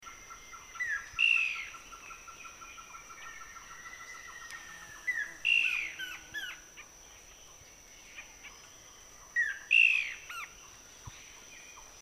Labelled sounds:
Blackish Antbird (Cercomacroides nigrescens)
- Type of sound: song
- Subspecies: fuscicauda
- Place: Manu Wildlife Centre, Madre de Dios, Peru
- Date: 2009-08-10